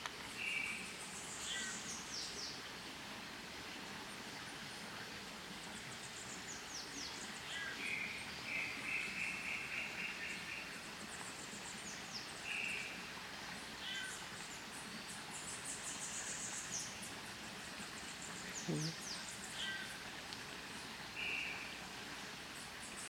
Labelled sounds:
Brown Tinamou (Crypturellus obsoletus)
- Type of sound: song
- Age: adult
- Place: São Francisco do Sul, Santa Catarina, Brazil
- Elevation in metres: 30
- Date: 2019-08-16 17:30